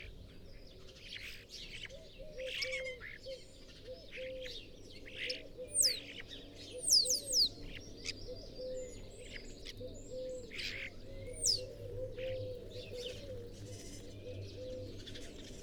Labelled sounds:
Common Starling (Sturnus vulgaris)
- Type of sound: call
- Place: Ryedale District (near Helperthorpe), North Yorkshire, England, United Kingdom
- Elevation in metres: 80
- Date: 2017-03-11 06:40